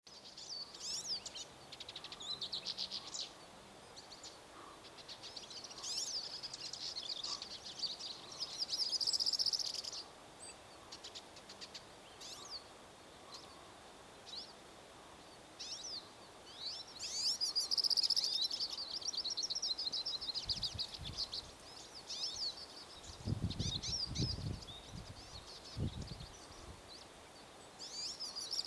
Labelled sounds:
Hooded Siskin (Spinus magellanicus)
- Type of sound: song
- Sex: male
- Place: Santa Bárbara Ecological Station, São Paulo, Brazil
- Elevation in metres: 650
- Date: 2013-08-31 15:40
- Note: ID certainty 100%. Natural vocalization